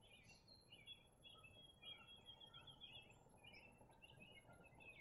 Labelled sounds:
Song Sparrow (Melospiza melodia)
- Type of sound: song
- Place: Frontenac Islands (near Kingston), Frontenac County, Ontario, Canada
- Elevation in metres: 100
- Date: 2020-04-07 07:20
- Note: Beautiful musical quality to the final trill; bird is likely passing through the region ... don't recall hearing this song during the summer months